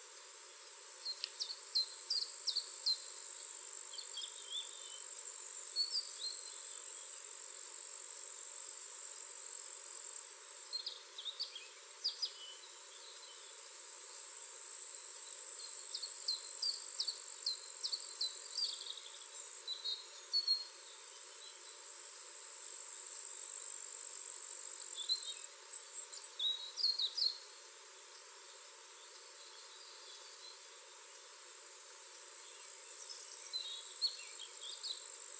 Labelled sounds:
European Robin (Erithacus rubecula)
- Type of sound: song